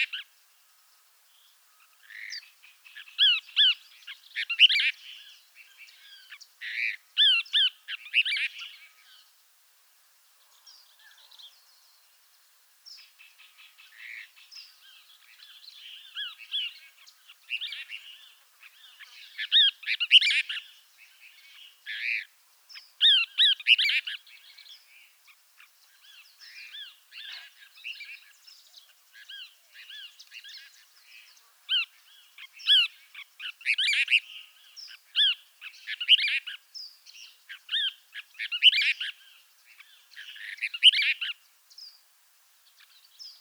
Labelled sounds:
Cassin's Kingbird (Tyrannus vociferans)